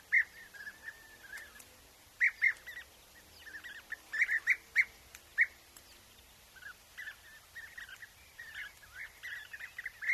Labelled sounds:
European Bee-eater (Merops apiaster)